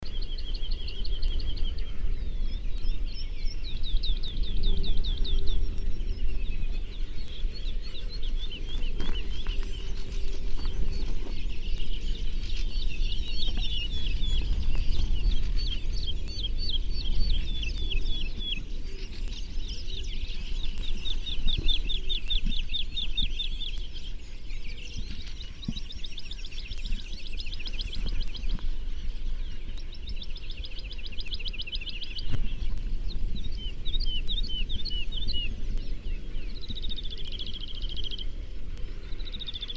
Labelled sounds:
Woodlark (Lullula arborea)
- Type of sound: song
- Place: Dammen, Kinda komun, Linköping Municipality, Östergötlands län, Sweden
- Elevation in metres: 100
- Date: 2021-04-11 11:30